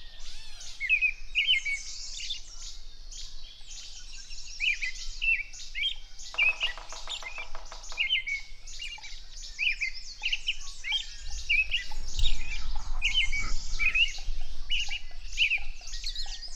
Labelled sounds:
Yellow-bellied Sapsucker (Sphyrapicus varius)